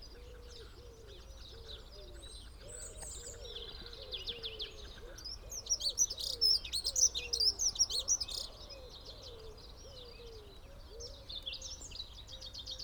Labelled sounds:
Dunnock (Prunella modularis)
- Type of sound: song